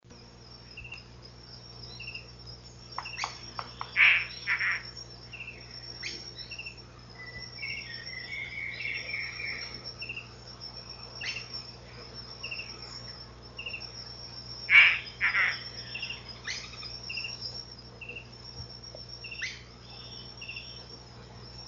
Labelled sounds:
Pale-bellied Tyrant-Manakin (Neopelma pallescens)
- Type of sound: song
- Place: Araripe National Forest, Crato, Ceará State, Brazil
- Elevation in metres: 700
- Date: 2005-12-10 08:30